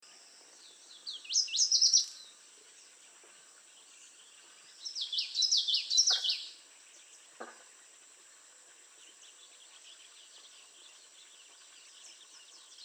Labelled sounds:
American Yellow Warbler (Setophaga aestiva)
- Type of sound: song
- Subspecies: sonorana
- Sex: male
- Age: adult
- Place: San Bernardino National Wildlife Refuge, Cochise County, Arizona, United States
- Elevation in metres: 1100
- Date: 2022-08-13 07:43
- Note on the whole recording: singing from 10-15 m up in a cottonwood